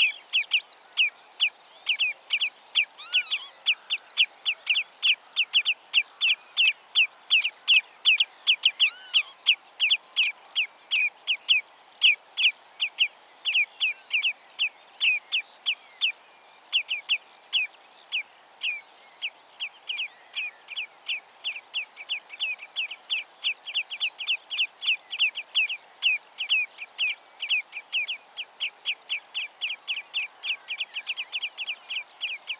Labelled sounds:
Common Redshank (Tringa totanus)
- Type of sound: alarm call